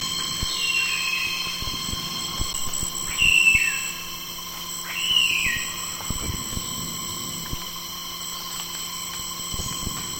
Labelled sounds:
Golden Myna (Mino anais)
- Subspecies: orientalis
- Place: Dabra, Southern Mamberamo basin, Papua, Indonesia
- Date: 2000-09-13 09:55